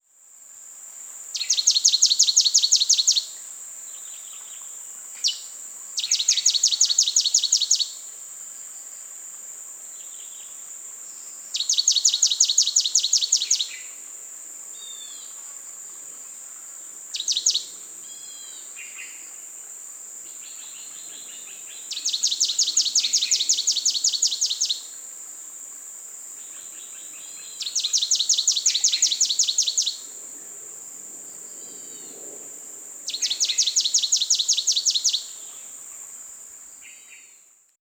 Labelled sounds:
Rufescent Prinia (Prinia rufescens)
- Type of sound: song
- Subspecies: extrema
- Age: adult
- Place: Hulu Langat District (near Hulu Langat), Selangor, Malaysia
- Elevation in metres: 380
- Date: 2023-12-28 12:00